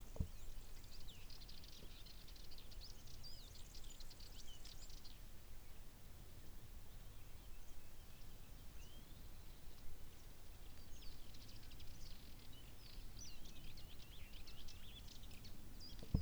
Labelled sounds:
Sardinian Warbler (Curruca melanocephala)
- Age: adult
- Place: Ribeira de São Cristovão, Portugal
- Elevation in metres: 60
- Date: 2023-03-18 07:57